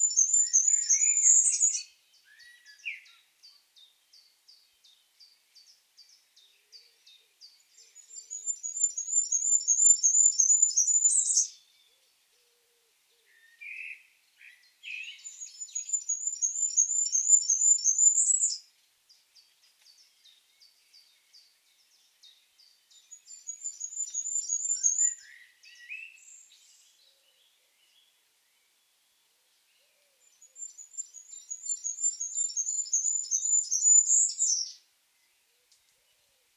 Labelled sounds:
Goldcrest (Regulus regulus)
- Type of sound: song